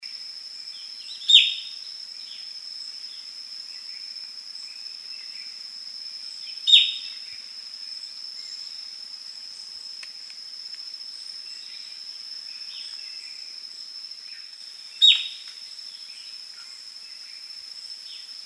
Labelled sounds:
Rufous-capped Antthrush (Formicarius colma)
- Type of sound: call
- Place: Ubatuba, SP. Folha Seca, Brazil
- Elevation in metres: 10
- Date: 1997-12-13 06:25